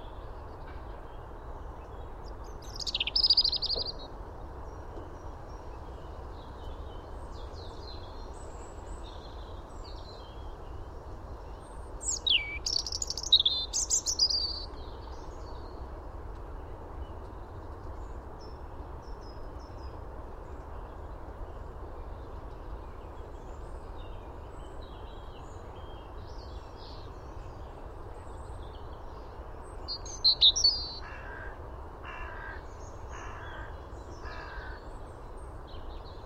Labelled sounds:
European Robin (Erithacus rubecula)
- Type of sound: song